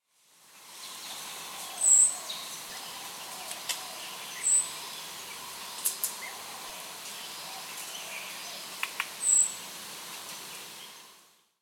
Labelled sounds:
Black-breasted Thrush (Turdus dissimilis)
- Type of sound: call
- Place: Doi Ang Khang, Chang Wat Chiang Mai, Thailand
- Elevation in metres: 1400
- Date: 2016-03-03 17:00